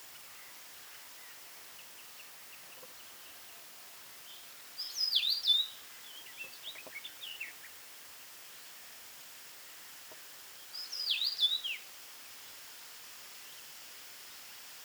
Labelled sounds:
Common Rosefinch (Carpodacus erythrinus)
- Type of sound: song